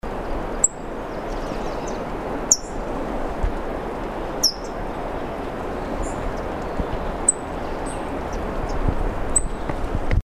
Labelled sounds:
Rust-and-yellow Tanager (Thlypopsis ruficeps)
- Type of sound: call
- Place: Cusco city, Peru
- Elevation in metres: 3300
- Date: 2011-11-14 10:00